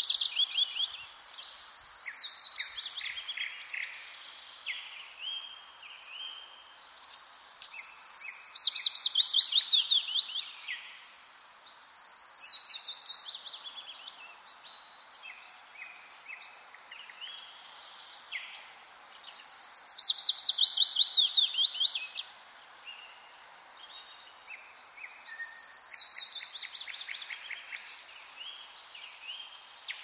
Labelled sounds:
Willow Warbler (Phylloscopus trochilus)
- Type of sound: song